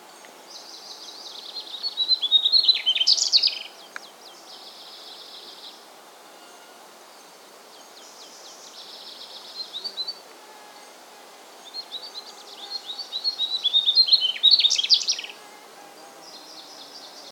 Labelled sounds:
Mugimaki Flycatcher (Ficedula mugimaki)
- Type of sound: song